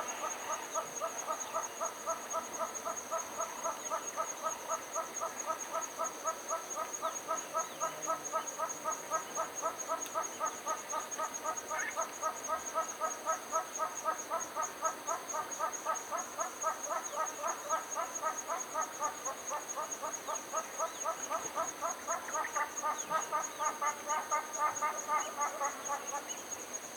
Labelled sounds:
Tanzanian Red-billed Hornbill (Tockus ruahae)
- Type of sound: song